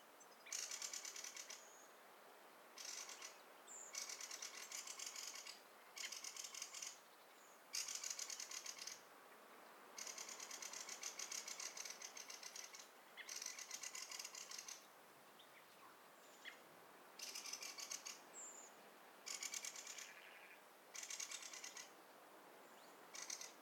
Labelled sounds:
Mistle Thrush (Turdus viscivorus)